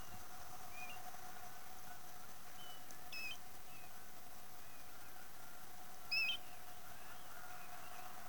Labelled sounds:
European Golden Plover (Pluvialis apricaria)
- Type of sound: flight call
- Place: Tacumshin Lake (East End), County Wexford, Ireland
- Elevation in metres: 0
- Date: 2023-11-25 22:30